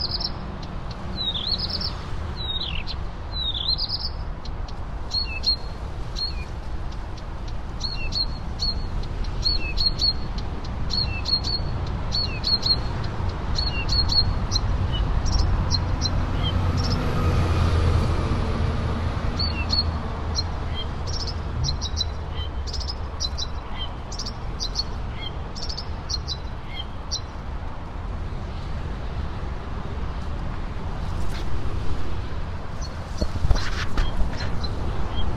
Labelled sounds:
Blyth's Reed Warbler (Acrocephalus dumetorum)
- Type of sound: song